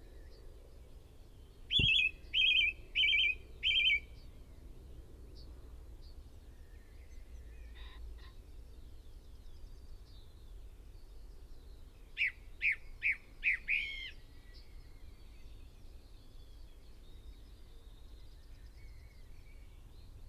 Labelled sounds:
Song Thrush (Turdus philomelos)
- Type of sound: song